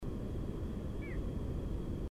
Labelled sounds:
Little Bittern (Ixobrychus minutus)
- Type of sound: nocturnal flight call
- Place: Devesa de L'Albufera, Valencia, Spain
- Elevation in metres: 0
- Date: 2020-07-15 02:00
- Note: NocMig Project. Coastal locality